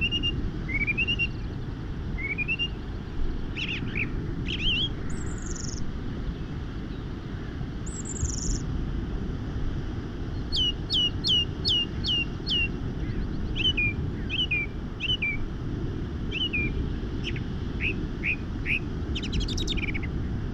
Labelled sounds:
Song Thrush (Turdus philomelos)